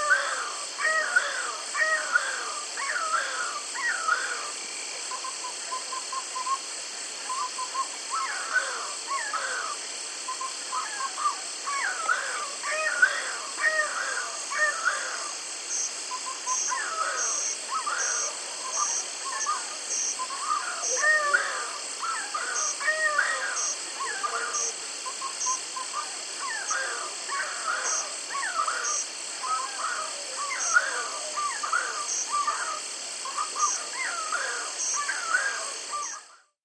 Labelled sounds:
Pale-vented Bush-hen (Amaurornis moluccana)
- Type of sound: song